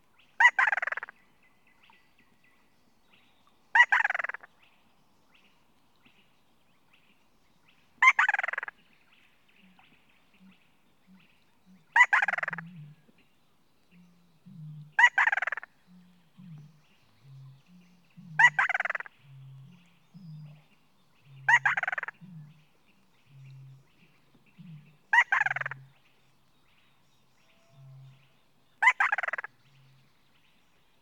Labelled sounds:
Little Crake (Zapornia parva)
- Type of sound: call